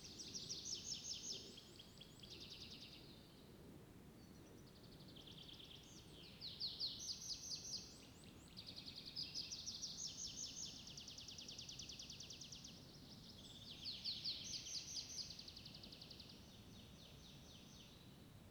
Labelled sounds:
Tree Pipit (Anthus trivialis)
- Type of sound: song